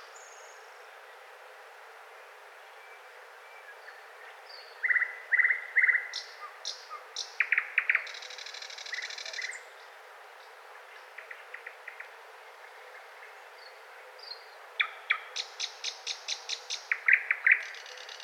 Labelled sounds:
Thrush Nightingale (Luscinia luscinia)
- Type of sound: song